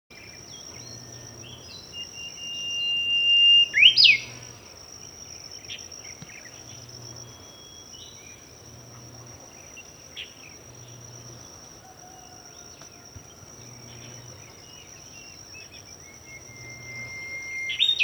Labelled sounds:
Brown-flanked Bush Warbler (Horornis fortipes)
- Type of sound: song
- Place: Donju Island, Matzu, Taiwan
- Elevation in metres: 70
- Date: 2018-05-25 06:40
- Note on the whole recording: Tascam DR100 MKIII + Rode NTG3 About 5m away